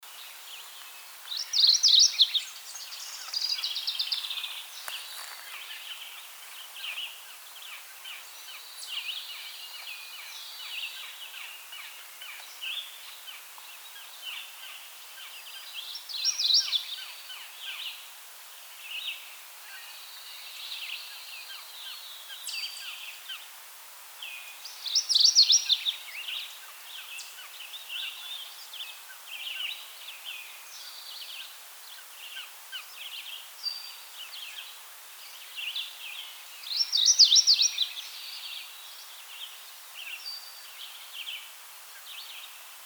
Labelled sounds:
Mourning Warbler (Geothlypis philadelphia)
- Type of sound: song
- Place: Illinois Beach State Park South, Lake County, Illinois, United States
- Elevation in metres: 180
- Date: 2016-05-30 08:11